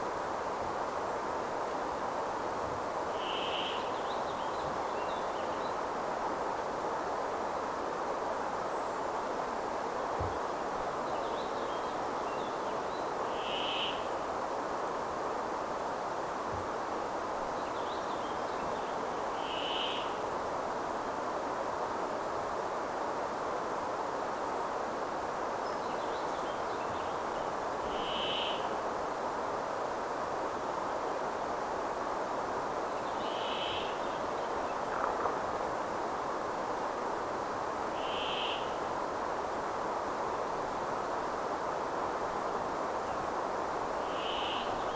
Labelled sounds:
Brambling (Fringilla montifringilla)